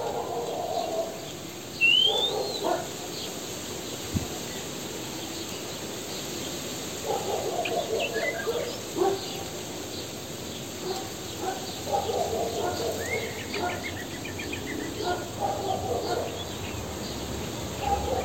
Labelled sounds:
Spotless Starling (Sturnus unicolor)